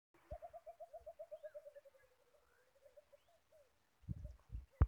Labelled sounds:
White-browed Coucal (Centropus superciliosus)
- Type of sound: song
- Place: kwakilusu, oloitoktok, Kenya
- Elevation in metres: 1400
- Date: 2017-10-26 08:32
- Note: two birds perch close to one another